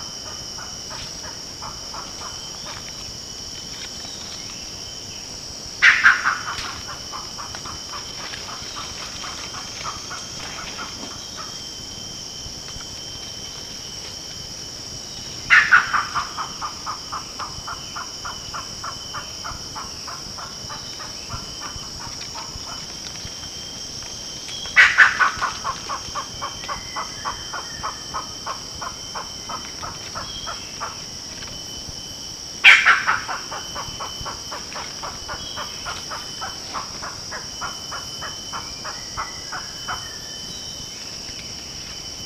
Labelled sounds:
Malayan Peacock-Pheasant (Polyplectron malacense)
- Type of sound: call